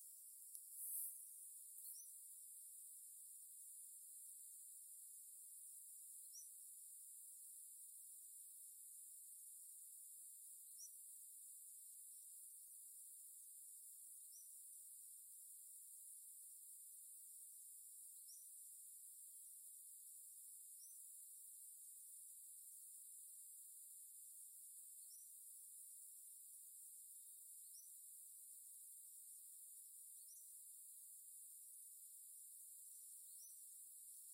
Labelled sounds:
Cordilleran Flycatcher (Empidonax occidentalis)
- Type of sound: call
- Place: Lamoille, Elko County, Nevada, United States
- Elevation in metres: 1900
- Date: 2022-07-14 07:30